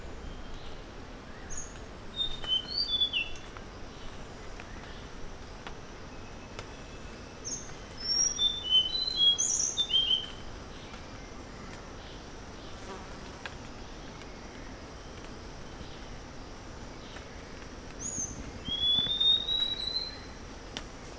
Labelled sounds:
Large Blue Flycatcher (Cyornis magnirostris)
- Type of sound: song
- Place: Eaglenest below Bompu Camp, India
- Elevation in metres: 1000
- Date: 2013-05-02 08:00